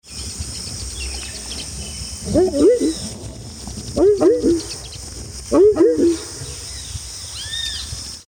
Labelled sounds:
Horned Screamer (Anhima cornuta)
- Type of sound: song
- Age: adult
- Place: Machuhuasi Lake, Alto Madre de Dios, Peru
- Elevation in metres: 500
- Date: 2019-09-26 12:21
- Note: Near nest